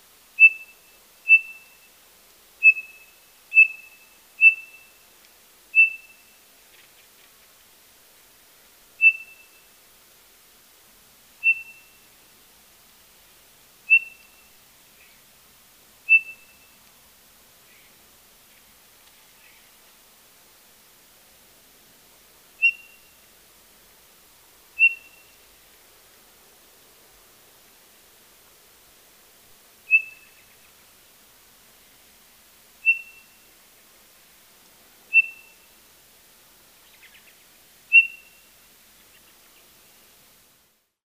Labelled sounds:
Townsend's Solitaire (Myadestes townsendi)
- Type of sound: call